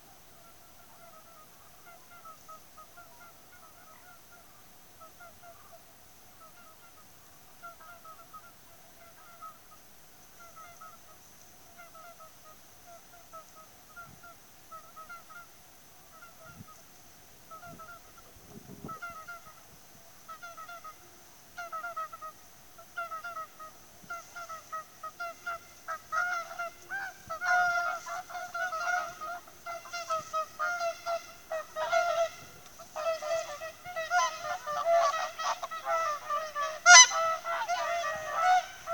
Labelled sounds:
Whooper Swan (Cygnus cygnus)
- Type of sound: flight call
- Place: Tacumshin Lake (East End), County Wexford, Ireland
- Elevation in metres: 0
- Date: 2024-01-12 21:00